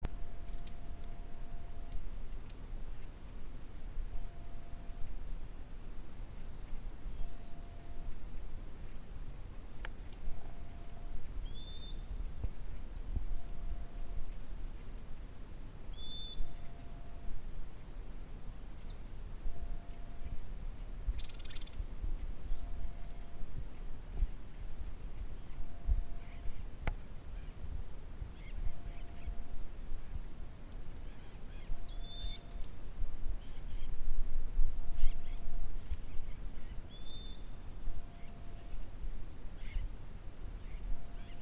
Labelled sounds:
Black-capped Warbling Finch (Microspingus melanoleucus)
- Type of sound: call
- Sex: female, male
- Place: Ridge between Pulquina and Saipina, Santa Cruz dept., Bolivia
- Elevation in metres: 1700
- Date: 2013-07-29 10:30